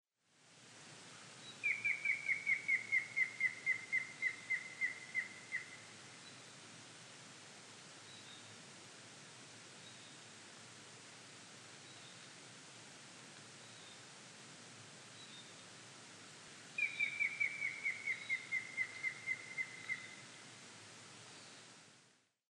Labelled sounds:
Grey-headed Woodpecker (Picus canus)
- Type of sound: song
- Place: Rävkilarna, Östervåla area, Uppland, Sweden
- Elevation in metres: 80
- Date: 2013-03-17 06:50